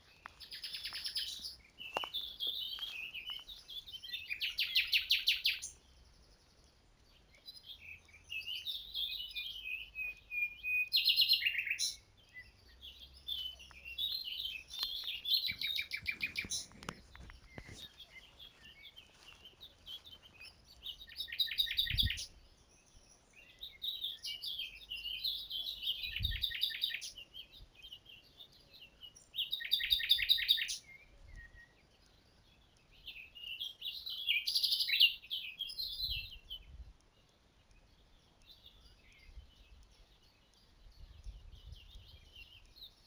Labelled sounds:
Common Nightingale (Luscinia megarhynchos)
- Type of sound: song